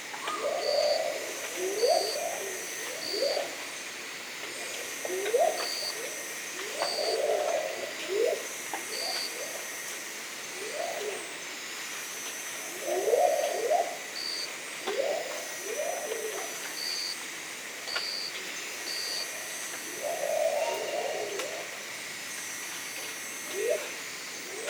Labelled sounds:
Green Imperial Pigeon (Ducula aenea)
- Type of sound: call